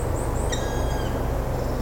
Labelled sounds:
Black Woodpecker (Dryocopus martius)
- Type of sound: call
- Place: Dresden, Sachsen, Germany
- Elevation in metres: 130
- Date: 2022-01-22 15:42